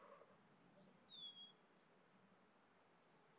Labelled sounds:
Lesser Goldfinch (Spinus psaltria)
- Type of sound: call
- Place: Cherry Creek, Gila County, Arizona, United States
- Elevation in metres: 800
- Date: 2015-05-01 10:30